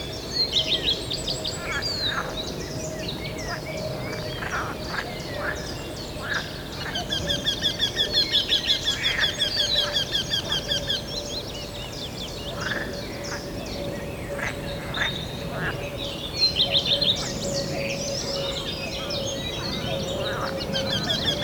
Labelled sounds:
Eurasian Wryneck (Jynx torquilla)
- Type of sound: song